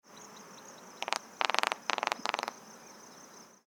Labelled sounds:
Flappet Lark (Mirafra rufocinnamomea)
- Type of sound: call
- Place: Kasama, Kasama, Northern Province, Zambia
- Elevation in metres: 1400
- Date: 2021-12-18